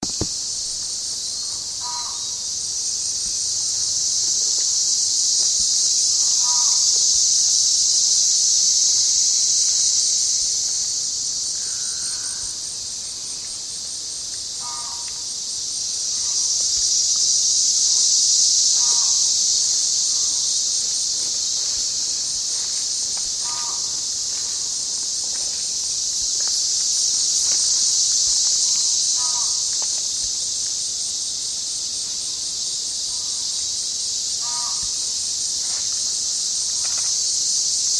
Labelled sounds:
Broad-billed Motmot (Electron platyrhynchum)
- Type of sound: call
- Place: Corregimiento de Cristóbal, Colon, Colon, Panama
- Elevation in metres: 70
- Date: 2014-07-25 08:00